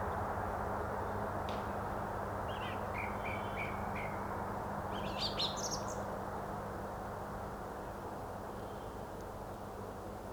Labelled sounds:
Song Thrush (Turdus philomelos)
- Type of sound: song